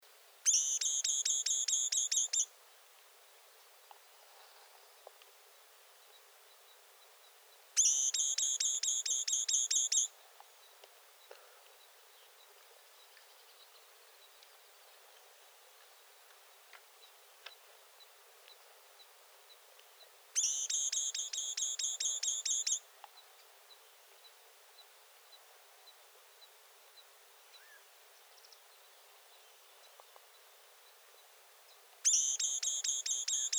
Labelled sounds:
White-throated Hummingbird (Leucochloris albicollis)
- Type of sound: song
- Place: Parna Caparaó, Alto Caparaó, Minas Gerais, Brazil
- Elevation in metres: 2150
- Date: 2014-10-04 18:00
- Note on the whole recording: Spontaneous song. Next to Casa Queimada shelter